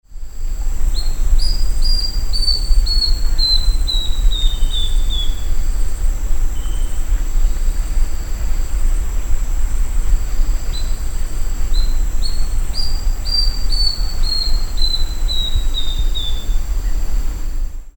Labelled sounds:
Cinnamon Neopipo (Neopipo cinnamomea)
- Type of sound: song?
- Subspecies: cinnamomea
- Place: Allpahuayo-Mishana Reserve, Loreto, Peru
- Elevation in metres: 120
- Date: 2009-05-06 7:55